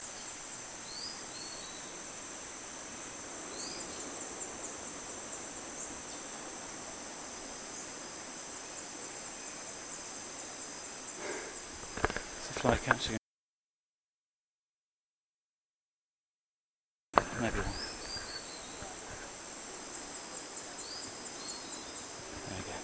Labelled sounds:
Brown-capped Tyrannulet (Ornithion brunneicapillus)
- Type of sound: song
- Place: La Chocoana, Guachalito, Nuquí, Chocó, Colombia
- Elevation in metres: 20
- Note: In forest. Mixed tanager flock spp were present in background according to recordist notes and are presumed to be those vocalising